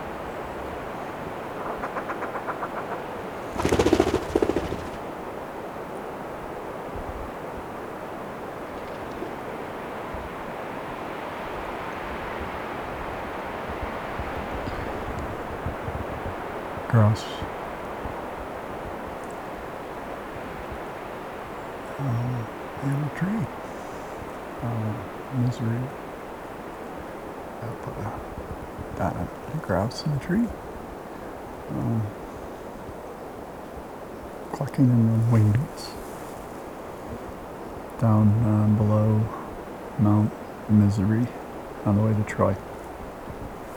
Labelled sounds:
Dusky Grouse (Dendragapus obscurus)
- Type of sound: clucking